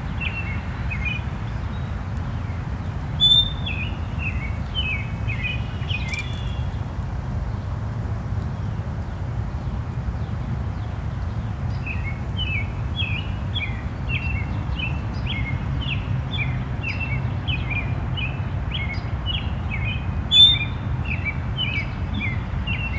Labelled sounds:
Eastern Towhee (Pipilo erythrophthalmus)
- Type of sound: call